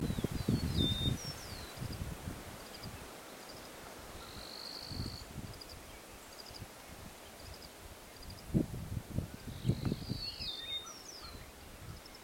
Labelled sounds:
Eastern Meadowlark (Sturnella magna)
- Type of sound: song
- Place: Cavan-Monaghan (near Cavan), Peterborough County, Ontario, Canada
- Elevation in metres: 320
- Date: 2015-05-24 06:00
- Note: Singing bird on Jones 1/4 Line. Mixture of overgrown fields and hayfields